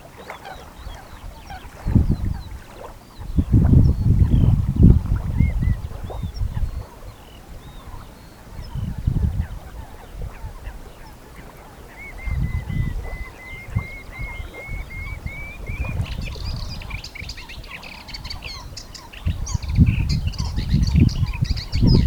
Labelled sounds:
Moustached Warbler (Acrocephalus melanopogon)
- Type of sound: song